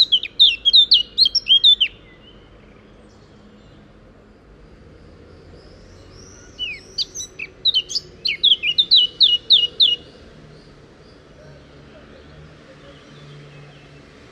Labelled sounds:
Eurasian Blackcap (Sylvia atricapilla)
- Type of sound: song